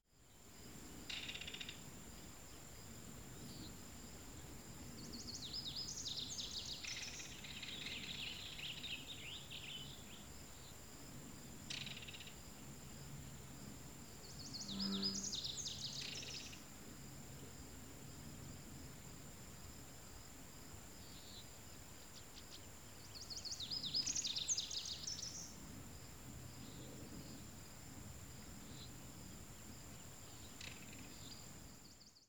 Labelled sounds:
Belted Kingfisher (Megaceryle alcyon)
- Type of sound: song
- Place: Carrizo Canyon, Baca County, Colorado, United States
- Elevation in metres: 1500
- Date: 2016-06-09 19:48
- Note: Flying up stream and landing in a broad leafed tree in the riparian area of the canyon